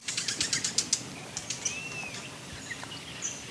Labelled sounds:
Cinnamon Hummingbird (Amazilia rutila)
- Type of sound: call
- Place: Playa de Oro Road, Colima, Mexico
- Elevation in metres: 0
- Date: 2002-03-28 08:30
- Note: ID certainty 100%. (Archiv. tape 143 side A track 38 seq. A)